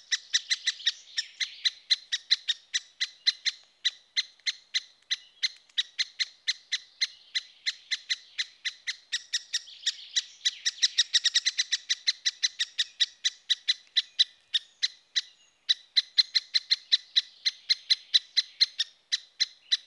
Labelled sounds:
Lesser Spotted Woodpecker (Dryobates minor)
- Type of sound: alarm call